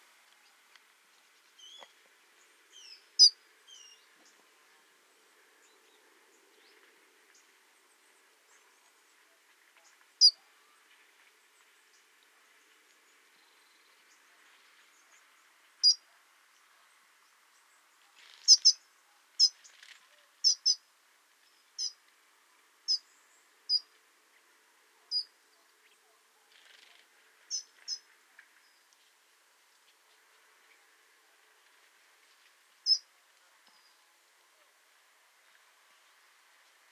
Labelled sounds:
Dunnock (Prunella modularis)
- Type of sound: alarm call
- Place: Armorique Natural Regional Park (near Ouessant), Finistère, Bretagne, France
- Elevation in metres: 30
- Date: 2018-10-29 09:00